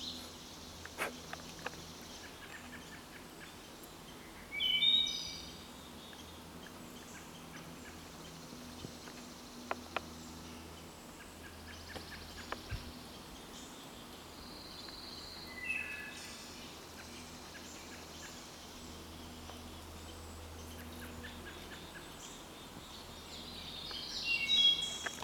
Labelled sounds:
Canada Warbler (Cardellina canadensis)
- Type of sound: song